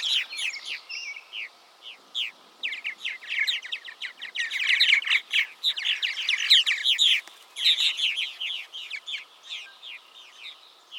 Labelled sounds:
Purple Martin (Progne subis)